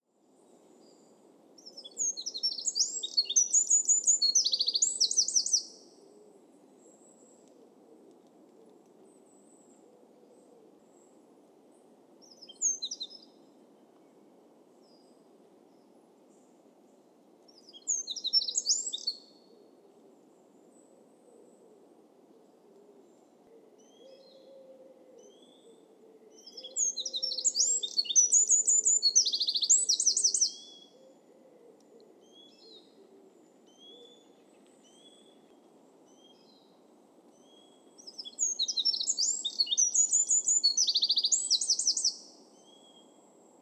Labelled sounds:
Eurasian Wren (Troglodytes troglodytes)
- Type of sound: song
- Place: Ravlunda skjutfält, Skåne, Sweden
- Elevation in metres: 30
- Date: 2018-07-28 06:00